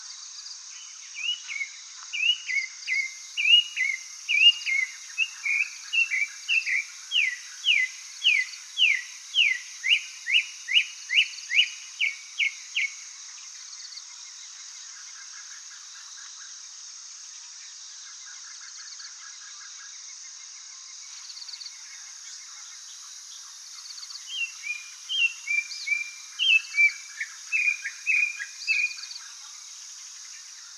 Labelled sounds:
African Thrush (Turdus pelios)
- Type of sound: song
- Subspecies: centralis
- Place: Mainaro, Kibale National Park, Kamwenge, Western Region, Uganda
- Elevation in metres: 1200
- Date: 2013-02-26 09:00